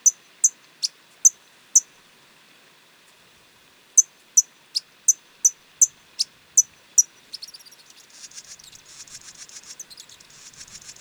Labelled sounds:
White-vented Violetear (Colibri serrirostris)
- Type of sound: canto